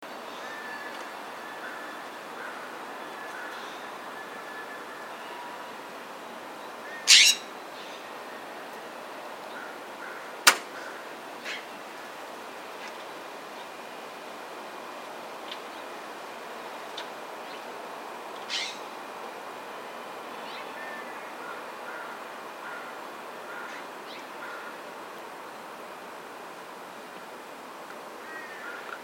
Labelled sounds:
California Scrub Jay (Aphelocoma californica)
- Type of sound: call
- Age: adult
- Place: 2310 North Wygant Street, North Portland, Multnomah County, Oregon, United States
- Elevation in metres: 60
- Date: 2019-07-21 09:43